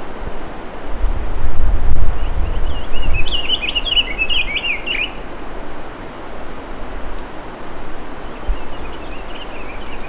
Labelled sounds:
Pine Grosbeak (Pinicola enucleator)
- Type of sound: song